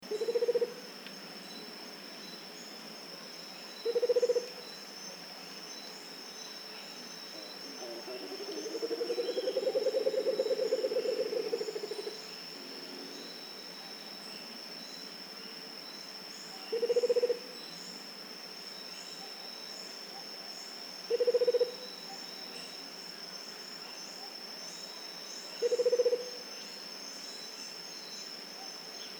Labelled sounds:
Rufous-capped Motmot (Baryphthengus ruficapillus)
- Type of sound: duet, song
- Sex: female, male
- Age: adult
- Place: Reserva Ecológica dos Petroleiros, Tinguá, Nova Iguaçu, RJ, Brazil
- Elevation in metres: 140
- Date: 2016-05-31 18:00